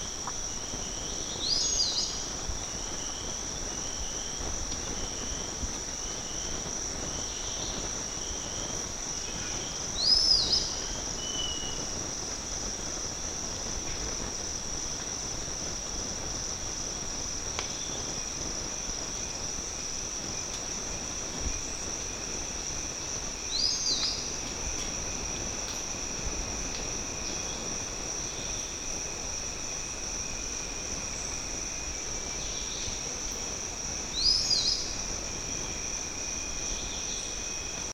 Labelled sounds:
Double-toothed Kite (Harpagus bidentatus)
- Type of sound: song